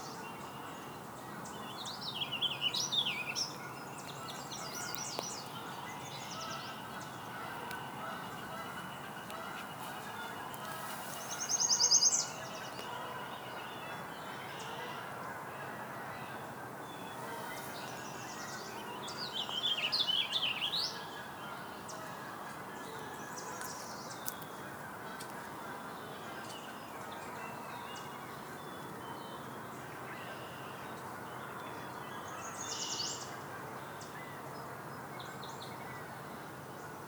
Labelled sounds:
American Redstart (Setophaga ruticilla)
- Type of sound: song